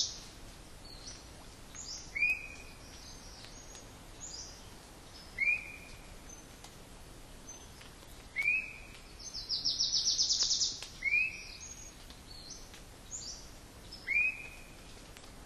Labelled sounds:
Wilson's Warbler (Cardellina pusilla)
- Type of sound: playback-used:no